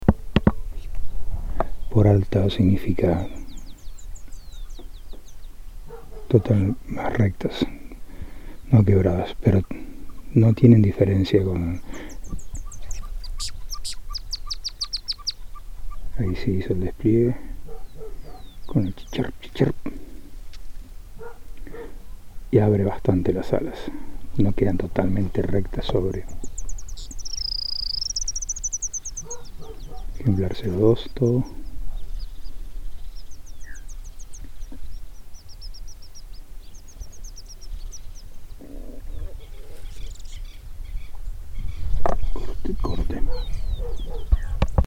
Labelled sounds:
Buff-winged Cinclodes (Cinclodes fuscus)
- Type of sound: call, display wing call
- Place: Reserva 25 de Mayo (El Calafate), Santa Cruz, Argentina
- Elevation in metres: 800
- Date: 2016-12-10 00:00